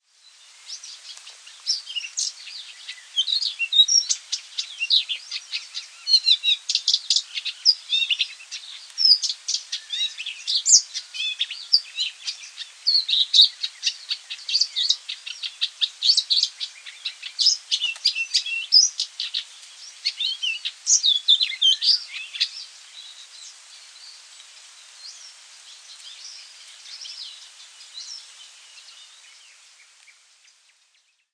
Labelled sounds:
Paddyfield Warbler (Acrocephalus agricola)
- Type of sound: song
- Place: Tashkent, Tashkent Province, Uzbekistan
- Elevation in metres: 440
- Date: 2015-05-20 09:00